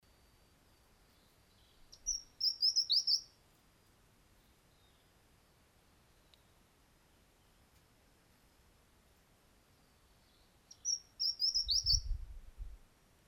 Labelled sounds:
Taiwan Cupwing (Pnoepyga formosana)
- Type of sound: song
- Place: Yushan National Park, Nantou County, Taiwan Province, Taiwan
- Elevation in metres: 2600
- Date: 2009-06-10